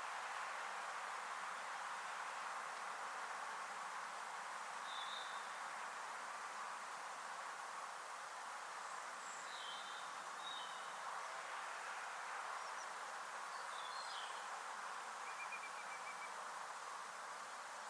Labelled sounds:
Eurasian Whimbrel (Numenius phaeopus)
- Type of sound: nocturnal flight call